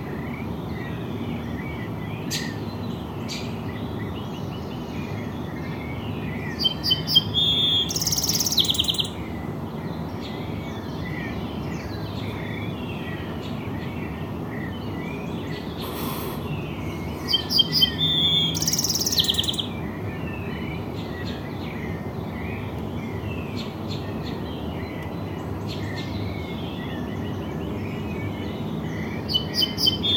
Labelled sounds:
Song Sparrow (Melospiza melodia)
- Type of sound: song